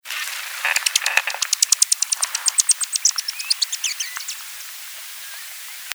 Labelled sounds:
Black-breasted Hillstar (Oreotrochilus melanogaster)
- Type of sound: call
- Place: Mirador area N Ondores, Lago Junin, Junin dept., Peru
- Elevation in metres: 4100
- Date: 2010-05-28 12:00
- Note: Natural chase calls from birds near a patch of the Asteraceae flowers they favor, amid arid temperate puna and rocks by lakeshore